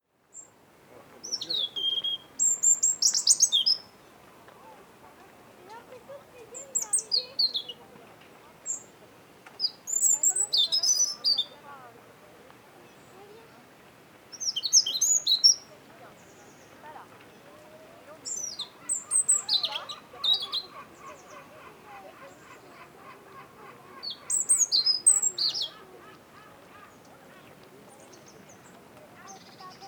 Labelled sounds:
European Robin (Erithacus rubecula)
- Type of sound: imitation, song
- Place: Iles du Frioul, Marseille, Bouches-du-Rhône, Provence-Alpes-Côte d'Azur, France
- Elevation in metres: 10
- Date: 2015-10-31 14:30
- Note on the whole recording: This bird's song includes an imitation of Eurasian Wren (Troglodytes troglodytes)'s song. Same bird as XC288214. High-pass filter (500Hz, 6dB)